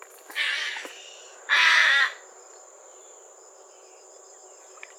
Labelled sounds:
Little Egret (Egretta garzetta)
- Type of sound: alarm call, flight call
- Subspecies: garzetta
- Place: Mai Po Nature Reserve, New Territories, Hong Kong, China
- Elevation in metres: 10
- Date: 2020-08-28 08:00
- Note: Flushed bird. Normalised, 8dB NR, 24dB HP 500Hz